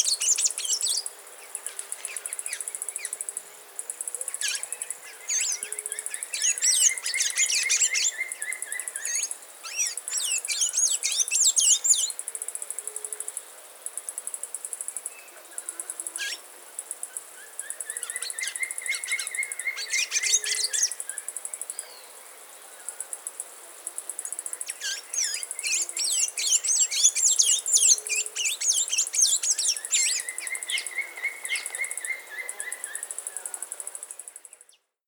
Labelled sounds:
Blue-grey Tanager (Thraupis episcopus)
- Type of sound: song